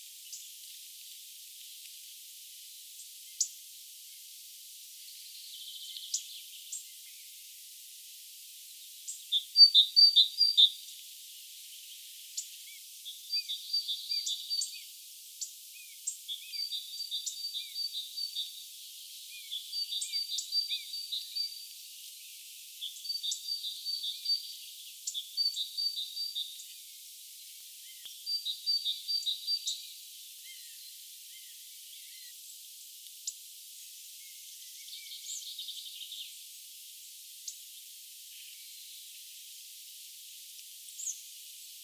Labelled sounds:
Hawfinch (Coccothraustes coccothraustes)
- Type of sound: call
- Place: Gmina Krasiczyn (near Olszany), przemyski, Województwo podkarpackie, Poland
- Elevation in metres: 260
- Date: 2019-06-01 10:30